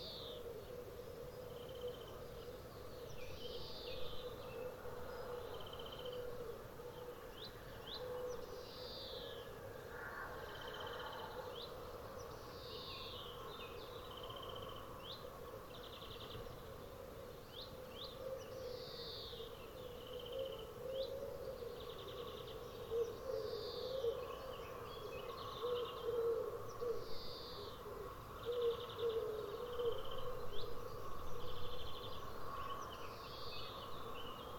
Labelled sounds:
European Greenfinch (Chloris chloris)
- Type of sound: song